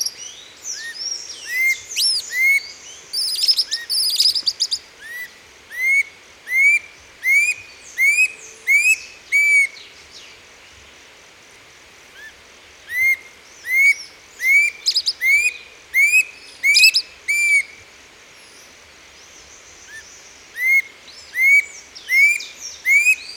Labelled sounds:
Grey-hooded Attila (Attila rufus)
- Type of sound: song